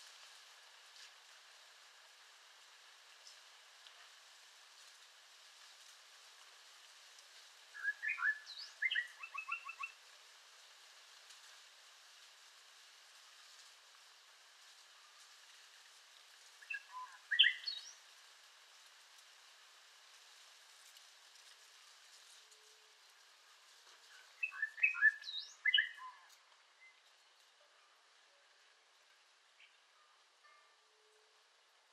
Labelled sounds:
Blue Mockingbird (Melanotis caerulescens)
- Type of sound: song